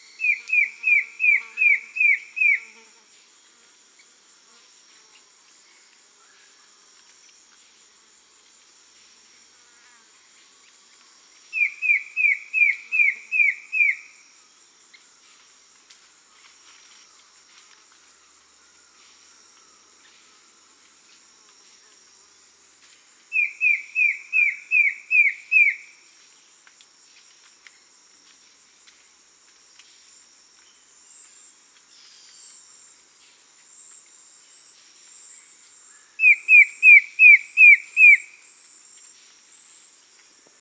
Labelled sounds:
Black-headed Antbird (Percnostola rufifrons)
- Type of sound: song